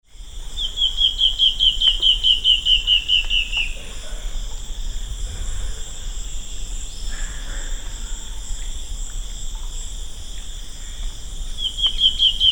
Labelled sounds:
Black-faced Antbird (Myrmoborus myotherinus)
- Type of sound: song
- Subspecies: napensis
- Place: Sabalillo, Loreto, Peru
- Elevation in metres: 100
- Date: 2009-04-29 10:10